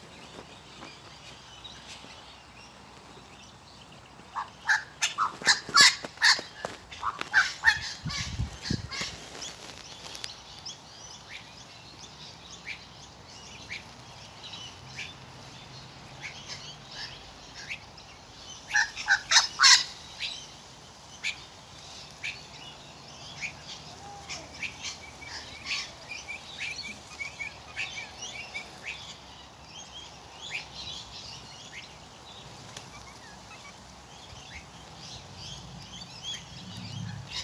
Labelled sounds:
Little Wattlebird (Anthochaera chrysoptera)
- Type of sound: song